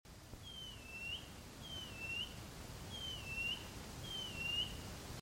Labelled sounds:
Cinereous Mourner (Laniocera hypopyrra)
- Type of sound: song
- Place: 32 km W Santa Elena de Uairén, Bolívar, Venezuela
- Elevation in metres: 1010
- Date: 1984-04-14